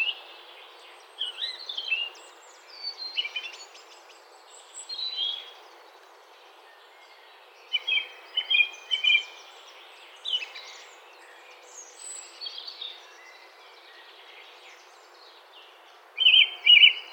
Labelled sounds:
Song Thrush (Turdus philomelos)
- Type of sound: song